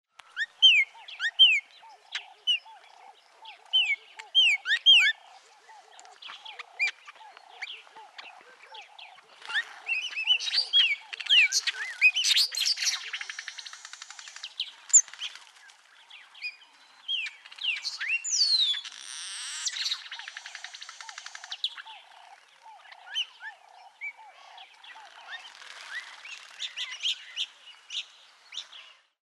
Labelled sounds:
Village Weaver (Ploceus cucullatus)
- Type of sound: song
- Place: Road from Goba to Sof Omar, Ethiopia
- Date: 2015-12-11 8:00